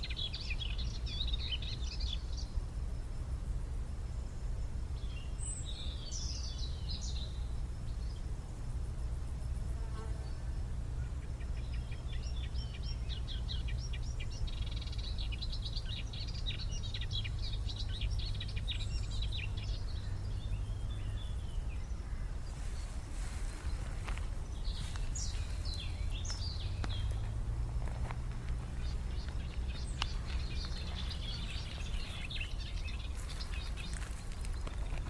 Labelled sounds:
Melodious Warbler (Hippolais polyglotta)
- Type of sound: Various songs types